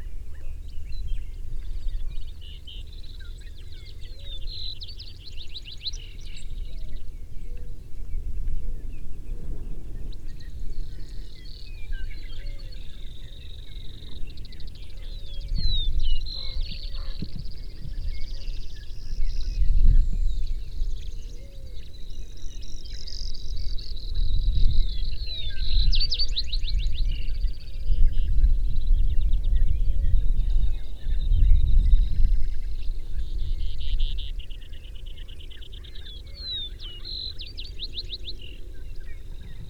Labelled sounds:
Brewer's Sparrow (Spizella breweri)